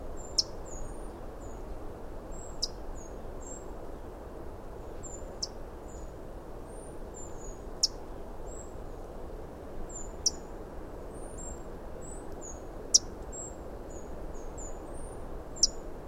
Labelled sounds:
Yellow-eyed Junco (Junco phaeonotus)
- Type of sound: call
- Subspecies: phaeonotus
- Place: Magdalena Contreras (near Ciudad de México), Distrito Federal, Mexico
- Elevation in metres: 3300
- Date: 2016-03-06 10:30